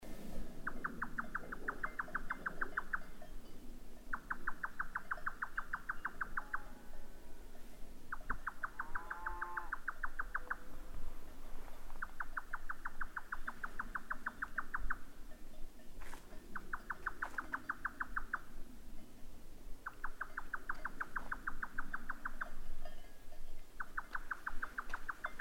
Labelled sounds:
Grey Nightjar (Caprimulgus jotaka)
- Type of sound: song
- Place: Miaoqian Shan, Taiyuan Shi, Shanxi Sheng, China
- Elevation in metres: 1500
- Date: 2022-06-12 21:00